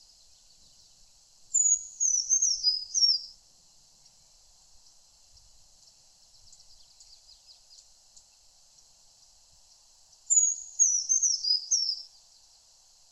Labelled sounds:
Brown Creeper (Certhia americana)
- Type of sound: song